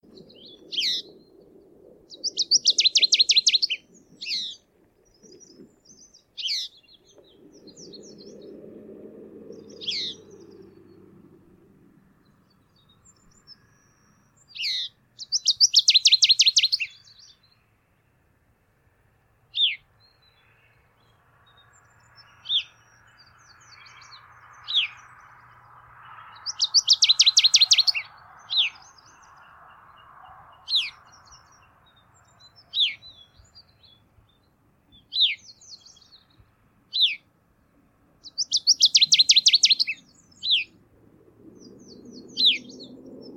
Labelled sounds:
Grey-cheeked Thrush (Catharus minimus)
- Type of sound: call
- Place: Nome Eastside Park, Nome, Alaska, United States
- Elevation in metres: 0
- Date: 2018-05-25 08:00